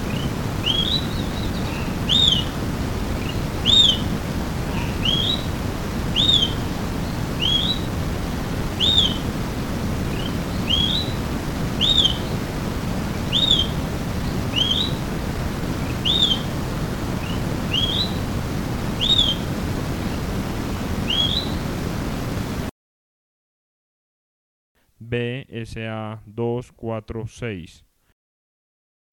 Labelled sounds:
Smoke-colored Pewee (Contopus fumigatus)